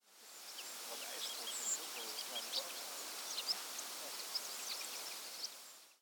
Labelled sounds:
Little Bunting (Emberiza pusilla)
- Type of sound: flight call
- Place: Castricum, Castricum, Noord-Holland, Netherlands
- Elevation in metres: 10
- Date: 2020-09-30 09:11